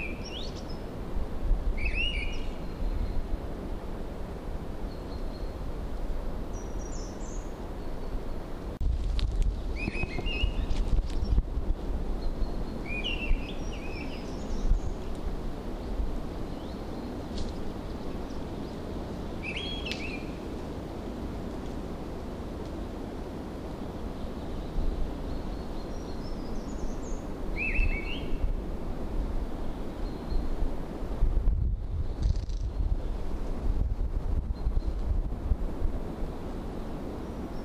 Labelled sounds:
Mistle Thrush (Turdus viscivorus)